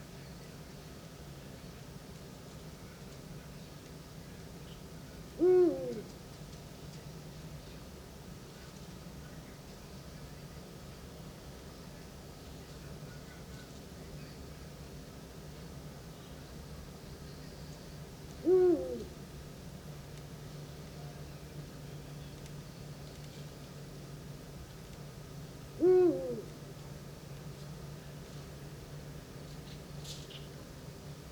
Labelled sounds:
Eurasian Eagle-Owl (Bubo bubo)
- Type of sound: song